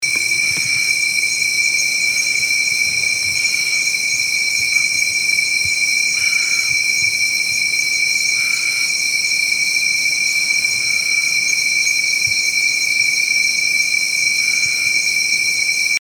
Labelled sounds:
Moluccan Masked Owl (Tyto sororcula)
- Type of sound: call
- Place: Tanimbar Islands: Site 2 Yamdena, Maluku, Indonesia
- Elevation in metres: 60
- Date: 2012-08-20 20:00
- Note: Unfortunately distant and spoilt by insect noise. The best calls start at 6.2s and 8.3s. In degraded forest and scrub (heavily logged) with scattered patches of tall trees. Seen hunting low over this area before disappearing into a distant valley and calling in response to playback